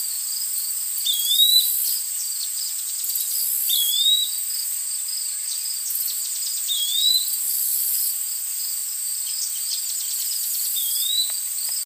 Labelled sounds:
Eastern Wood Pewee (Contopus virens)
- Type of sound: call